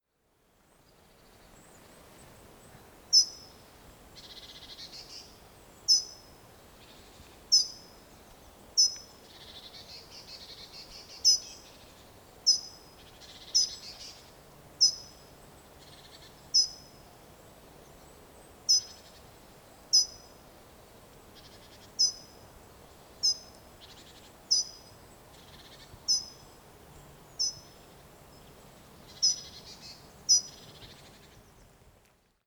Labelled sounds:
Dunnock (Prunella modularis)
- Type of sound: alarm call
- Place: Naturpark Stromberg-Heuchelberg, Baden-Württemberg, Germany
- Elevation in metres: 400
- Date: 2016-11-24 16:00
- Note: Alarming because of my presence